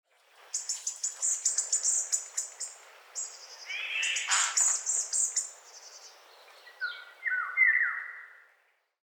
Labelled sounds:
Hawfinch (Coccothraustes coccothraustes)
- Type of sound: alarm call
- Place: Krokowo, Działdowo County, Warmińsko-mazurskie, Poland
- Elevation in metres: 190
- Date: 2015-05-15 09:30